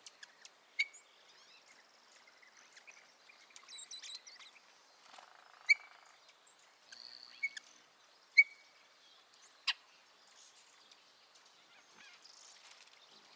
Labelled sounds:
Scott's Oriole (Icterus parisorum)